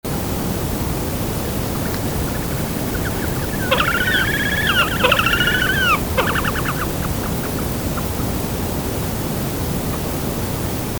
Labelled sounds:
Horned Grebe (Podiceps auritus)
- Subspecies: auritus
- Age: adult
- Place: Loch Ruadhainn, Highland, Scotland, United Kingdom
- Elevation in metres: 220
- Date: 2021-03-21 19:12